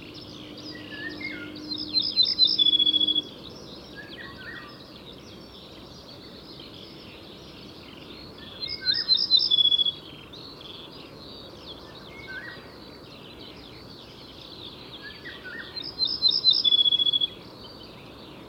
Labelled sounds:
Ortolan Bunting (Emberiza hortulana)
- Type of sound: song